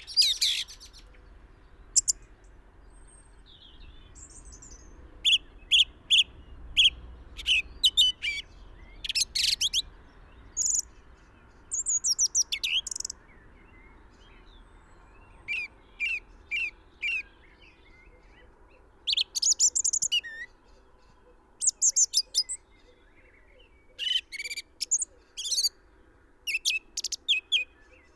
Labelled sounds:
Song Thrush (Turdus philomelos)
- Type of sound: song